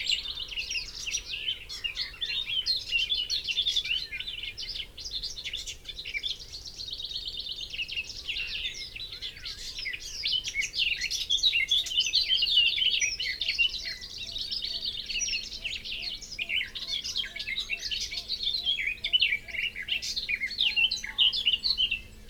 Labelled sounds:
Garden Warbler (Sylvia borin)
- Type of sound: song